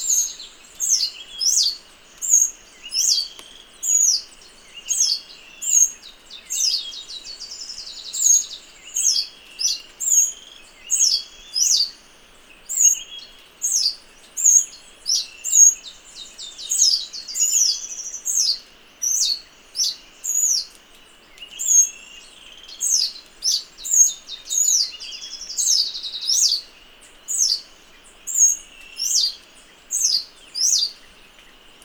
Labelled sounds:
White-naped Brushfinch (Atlapetes albinucha)
- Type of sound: song